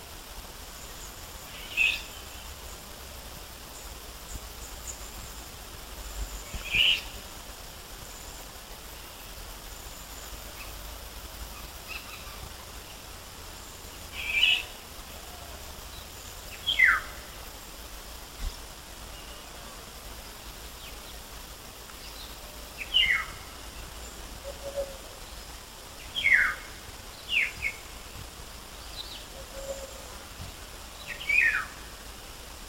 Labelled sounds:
Eurasian Golden Oriole (Oriolus oriolus)